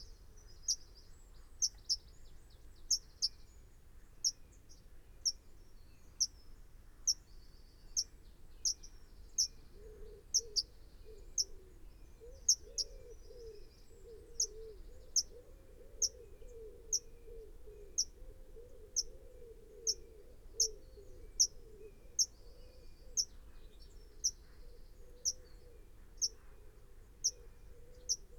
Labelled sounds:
Yellowhammer (Emberiza citrinella)
- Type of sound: call